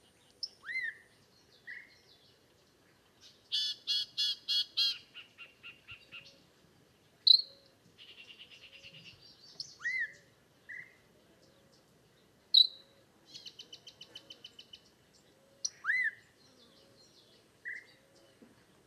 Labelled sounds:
Yellow-breasted Chat (Icteria virens)
- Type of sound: song